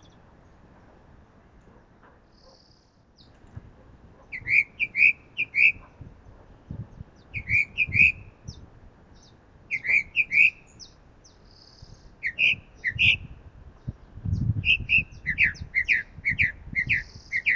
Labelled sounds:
Tropical Mockingbird (Mimus gilvus)
- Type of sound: song